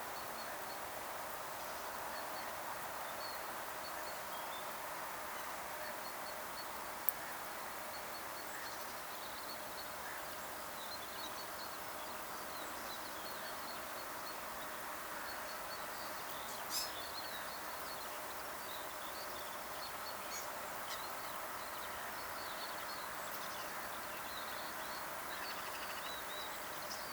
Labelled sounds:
Common Starling (Sturnus vulgaris)